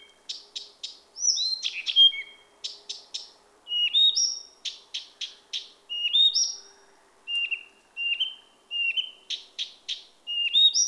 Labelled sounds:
Blyth's Reed Warbler (Acrocephalus dumetorum)